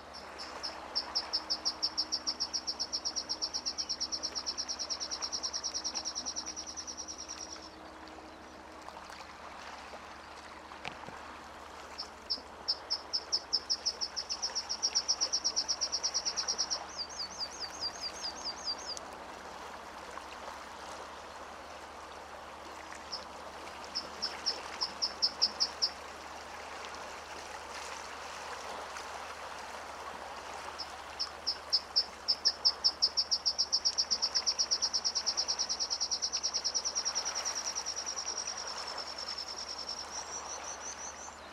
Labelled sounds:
European Rock Pipit (Anthus petrosus)
- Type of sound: song